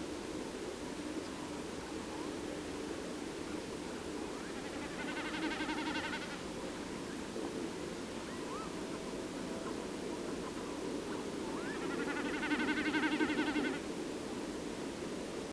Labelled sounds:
Common Snipe (Gallinago gallinago)